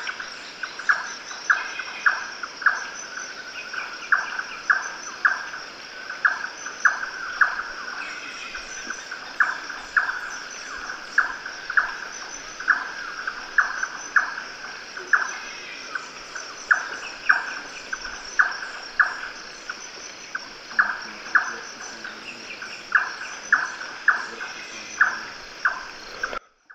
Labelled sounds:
Large-tailed Nightjar (Caprimulgus macrurus)
- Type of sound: song